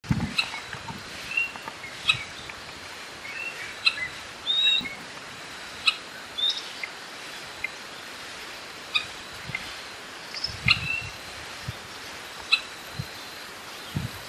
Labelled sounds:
Little Woodpecker (Veniliornis passerinus)
- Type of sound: song
- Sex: male
- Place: Sede campestre da ADUFG, Hidrolândia, Goiás, Brazil
- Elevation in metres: 750
- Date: 2017-07-13 09:21